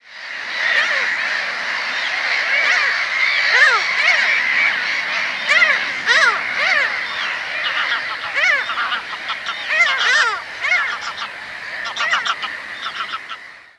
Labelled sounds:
Mediterranean Gull (Ichthyaetus melanocephalus)
- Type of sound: call
- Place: Amsterdam, Amsterdam, Noord-Holland, Netherlands
- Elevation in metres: 0
- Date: 2015-04-22 08:30